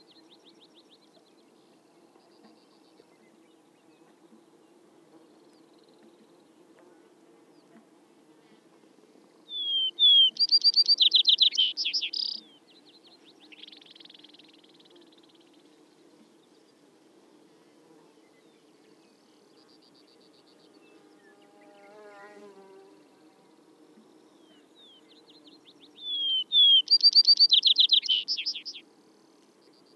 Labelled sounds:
Vesper Sparrow (Pooecetes gramineus)
- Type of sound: song